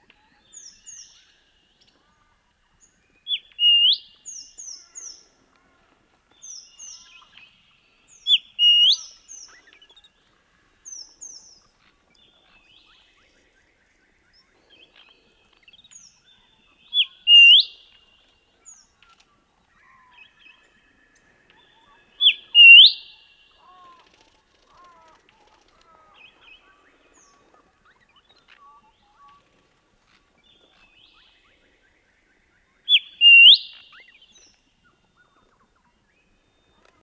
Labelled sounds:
Southern Scrub Robin (Drymodes brunneopygia)
- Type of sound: song